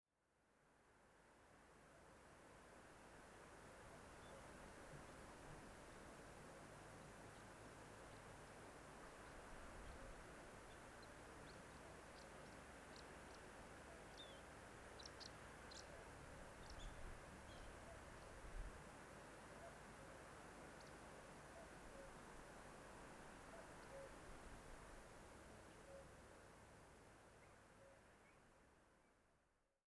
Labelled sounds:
Eurasian Woodcock (Scolopax rusticola)
- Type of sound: flight call
- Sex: male
- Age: adult
- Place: Rùm, Highland Council, Scotland, United Kingdom
- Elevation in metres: 10
- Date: 2021-04-30 03:43